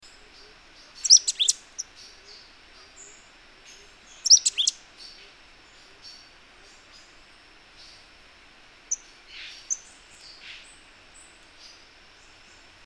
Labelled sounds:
White-vented Euphonia (Euphonia minuta)
- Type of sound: call, song
- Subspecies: minuta
- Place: Huasquila Amazon Lodge, Napo, Ecuador
- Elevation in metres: 800
- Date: 2012-03-26 07:45
- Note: natural vocalization; song from a female plumaged bird at the top of a fruiting tree, and a couple of high-pitched calls at the end of the cut as it flew away